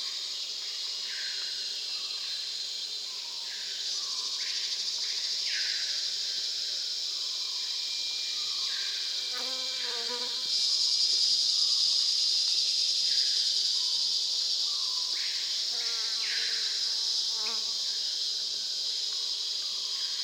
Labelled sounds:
Snethlage's Tody-Tyrant (Hemitriccus minor)
- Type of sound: song